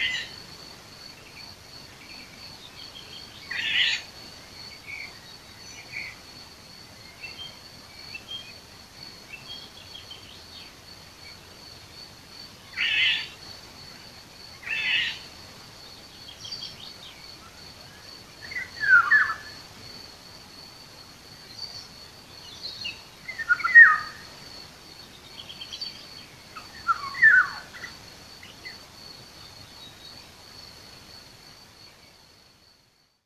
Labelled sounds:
Eurasian Golden Oriole (Oriolus oriolus)
- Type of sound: song